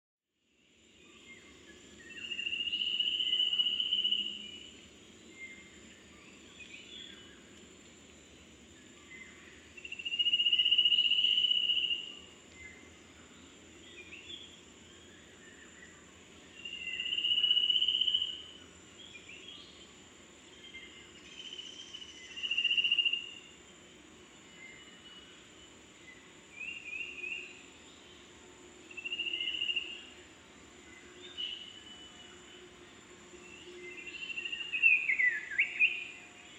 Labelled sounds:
Little Bronze Cuckoo (Chrysococcyx minutillus)
- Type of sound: song
- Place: Kuala Selangor, Selangor., Malaysia
- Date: 2014-06-08 10:00